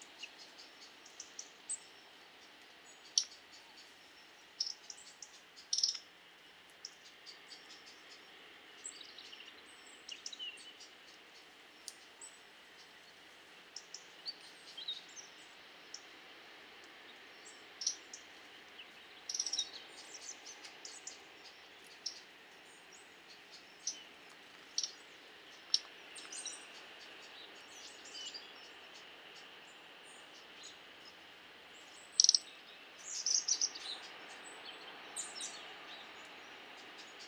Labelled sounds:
Red-breasted Flycatcher (Ficedula parva)
- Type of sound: call